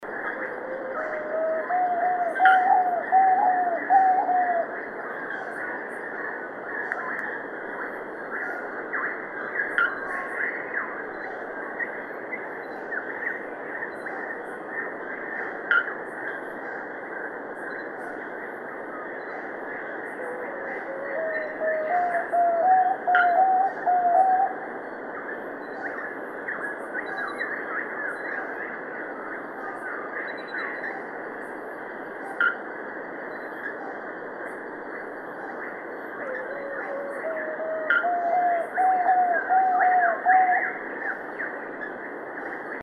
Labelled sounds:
Guadalcanal Owl (Athene granti)
- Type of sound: song
- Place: Chupukama Ridge Guadalcanal 1320m, Solomon Islands
- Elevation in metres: 1320
- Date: 2015-09-18 05:44